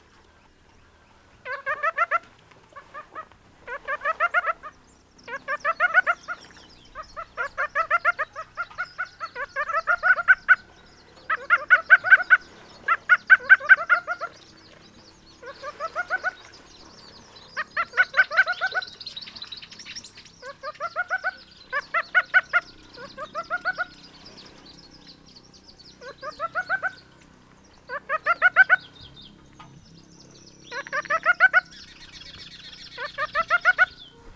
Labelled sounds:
Utcubamba Tapaculo (Scytalopus intermedius)
- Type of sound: song